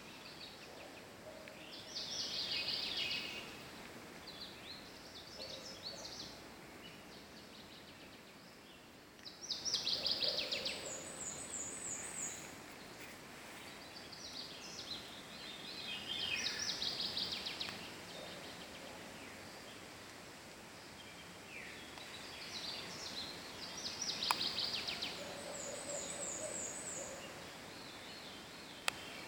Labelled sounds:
Canada Warbler (Cardellina canadensis)
- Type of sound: song